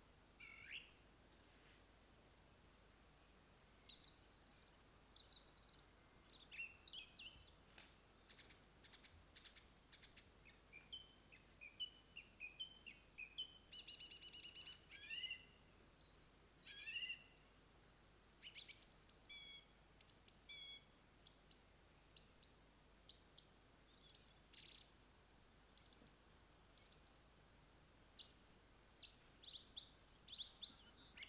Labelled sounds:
Song Thrush (Turdus philomelos)
- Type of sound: song